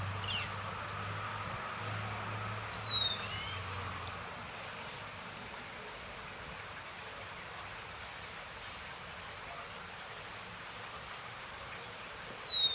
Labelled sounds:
Lesser Goldfinch (Spinus psaltria)
- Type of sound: song